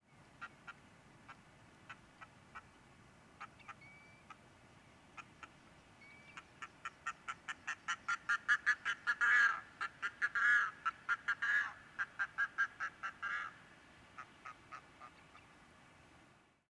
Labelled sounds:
Red-throated Loon (Gavia stellata)
- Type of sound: flight call
- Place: Kvaløyvågen, Tromsø, Troms og Finnmark, Norway
- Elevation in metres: 10
- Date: 2023-05-13 04:00